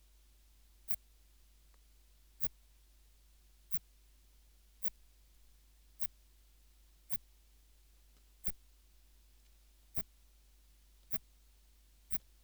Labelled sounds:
Sickle-bearing Bush-cricket (Phaneroptera falcata)